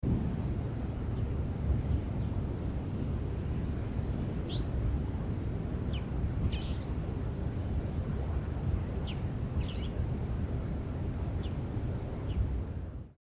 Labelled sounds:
Twite (Linaria flavirostris)
- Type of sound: flight call
- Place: Helsinki, Santahamina, Finland
- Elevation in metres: 10
- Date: 2021-11-11 10:32